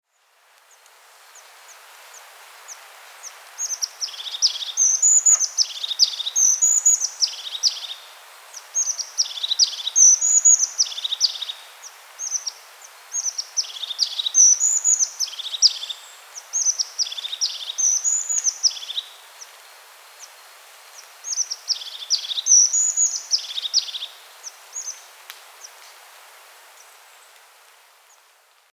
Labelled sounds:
European Crested Tit (Lophophanes cristatus)
- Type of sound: song
- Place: Naturpark Stromberg-Heuchelberg, Baden-Württemberg, Germany
- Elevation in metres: 460
- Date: 2015-02-21
- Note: Afternoon in mixed forest, rainy